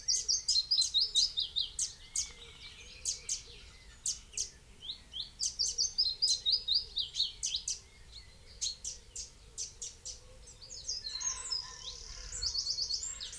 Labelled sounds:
Willow Warbler (Phylloscopus trochilus)